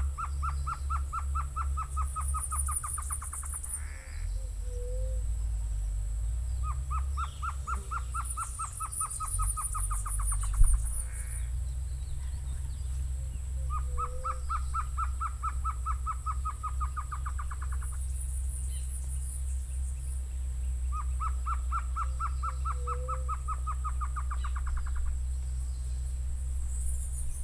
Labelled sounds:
Great Antshrike (Taraba major)
- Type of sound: song